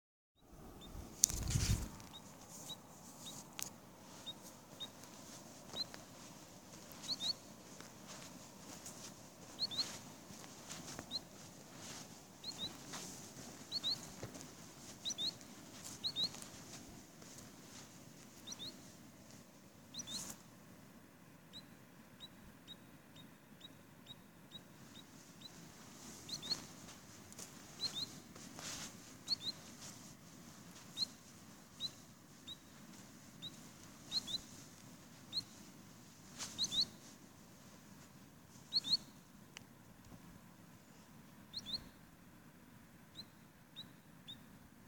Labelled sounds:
Spotted Sandpiper (Actitis macularius)
- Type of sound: call
- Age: adult
- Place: Stillwater Reservoir, Garfield Co., Colorado, United States
- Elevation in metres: 3100
- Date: 2019-08-06 13:23
- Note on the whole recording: No modification to recording. Sandpipers were moving along the banks of a reservoir in grass and rocks